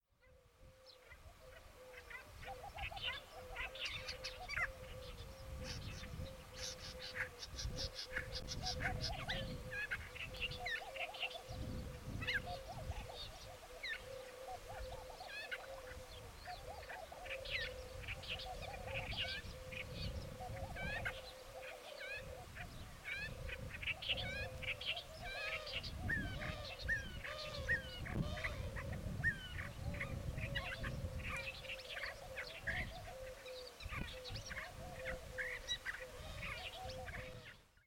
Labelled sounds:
Basra Reed Warbler (Acrocephalus griseldis)
- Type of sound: song
- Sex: male
- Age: adult
- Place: Bab al Shams - desert lake, United Arab Emirates
- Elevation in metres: 60
- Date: 2020-05-29 11:30
- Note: Singing male low in small reedbed; invisible when singing but in small dense stand very close to water. This species is an extremely rare migrant through the UAE and this is the first one recorded singing. High pass filter (400Hz/6db) applied to reduce wind hum. Same individual as featured in XC563141